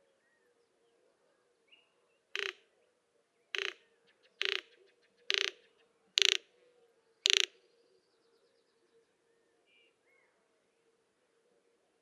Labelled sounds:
Greater Roadrunner (Geococcyx californianus)
- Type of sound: bill rattle